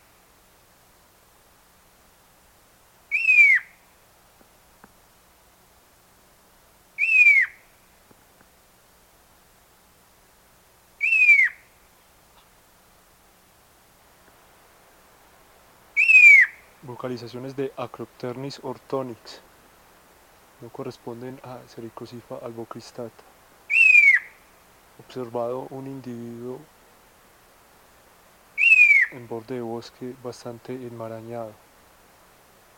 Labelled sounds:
Ocellated Tapaculo (Acropternis orthonyx)